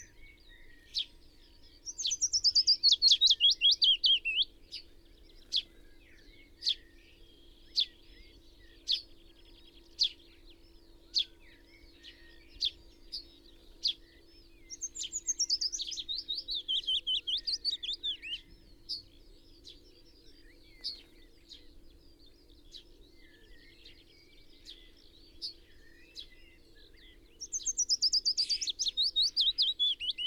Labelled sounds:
Willow Warbler (Phylloscopus trochilus)
- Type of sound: call, song
- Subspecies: trochilus
- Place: Ryedale District, (near Helperthorpe), North Yorkshire, England, United Kingdom
- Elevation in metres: 80
- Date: 2019-06-02 06:03